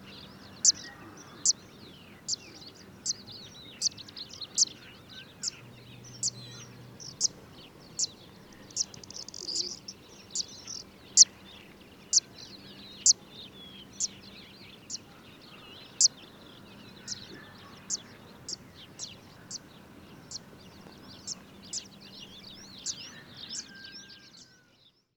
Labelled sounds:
Zitting Cisticola (Cisticola juncidis)
- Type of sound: song